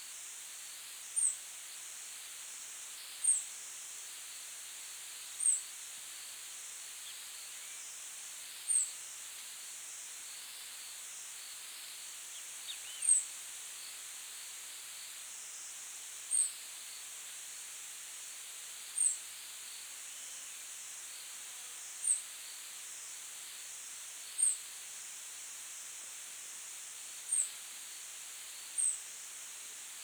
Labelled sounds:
Blue Dacnis (Dacnis cayana)
- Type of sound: call
- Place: Rio dos Frades, Trancoso, Bahia, Brazil
- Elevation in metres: 50
- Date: 1997-09-19 16:16
- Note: DCB 181-2b